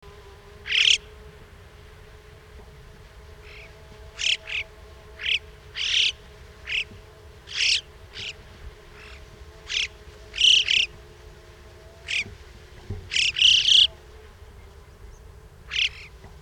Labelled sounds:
Alpine Chough (Pyrrhocorax graculus)
- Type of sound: flight call
- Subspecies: graculus
- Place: Saint-Pierre-de-Chartreuse, Isère, Auvergne Rhône-Alpes, France
- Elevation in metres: 1400
- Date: 2015-08-04 10:30
- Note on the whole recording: 25 birds in flight above me